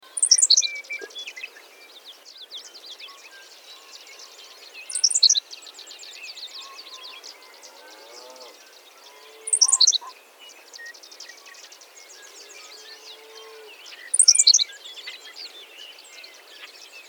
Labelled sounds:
Henslow's Sparrow (Centronyx henslowii)
- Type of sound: song
- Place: Lake County, South Dakota, United States
- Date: 2007-06-10 07:00